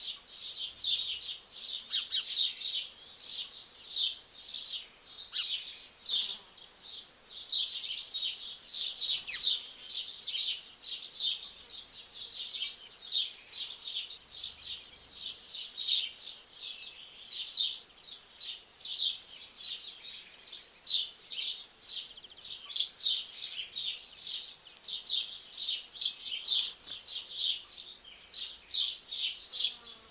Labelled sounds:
House Sparrow (Passer domesticus)